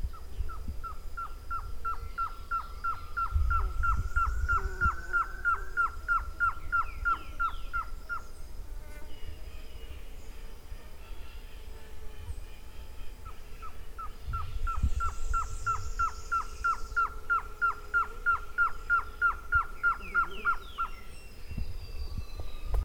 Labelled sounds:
Surucua Trogon (Trogon surrucura)
- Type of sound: song